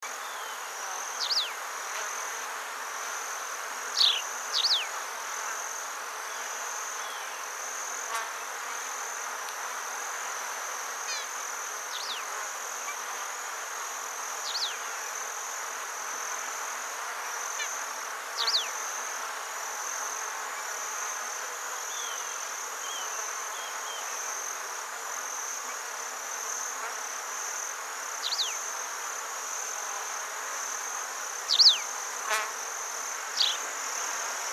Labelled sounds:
Australian Pipit (Anthus australis)
- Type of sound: call
- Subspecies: bilbali
- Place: Lake Muir, WA, Australia
- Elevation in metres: 200
- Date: 2009-10-26